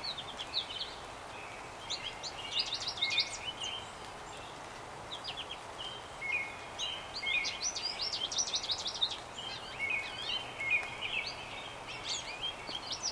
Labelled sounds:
American Goldfinch (Spinus tristis)
- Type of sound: song